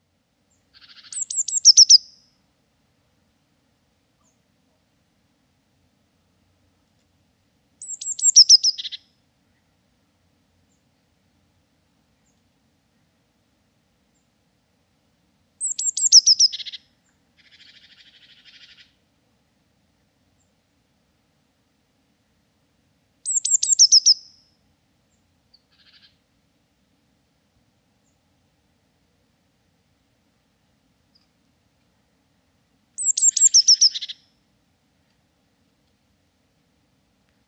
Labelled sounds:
Eurasian Blue Tit (Cyanistes caeruleus)
- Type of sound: song
- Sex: male
- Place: Bådahällan, Umeå Municipality, Västerbotten County, Sweden
- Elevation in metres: 0
- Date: 2023-01-23 08:00